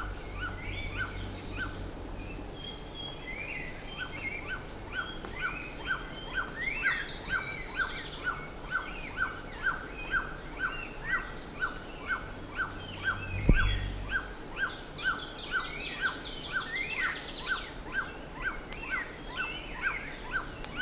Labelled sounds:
Andean Guan (Penelope montagnii)
- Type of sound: call